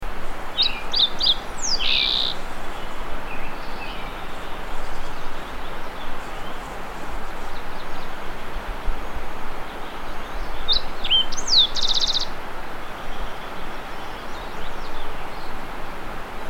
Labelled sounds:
Green-tailed Towhee (Pipilo chlorurus)
- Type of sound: song
- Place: Nature Conservancy South Fork Preserve, San Miguel County, Colorado, United States
- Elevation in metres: 2500
- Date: 2014-06-25 09:07
- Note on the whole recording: Natural song, delivered from spruce by the road. Signal amplified 7dB